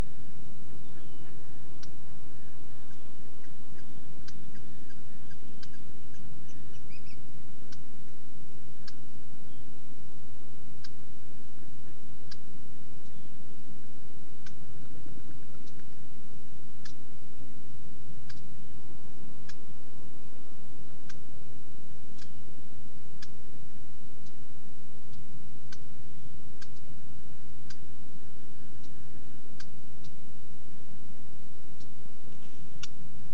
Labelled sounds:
Sedge Warbler (Acrocephalus schoenobaenus)
- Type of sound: call
- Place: Carne, Wexford, County Wexford, Ireland
- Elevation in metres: 0
- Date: 2022-07-28 07:00